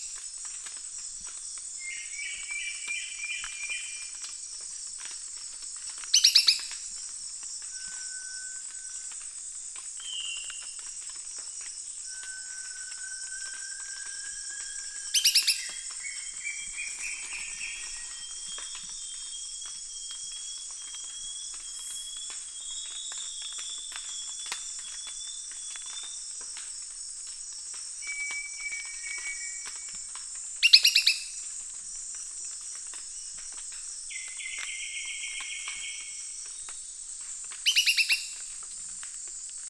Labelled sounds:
Tschudi's Woodcreeper (Xiphorhynchus chunchotambo)
- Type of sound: call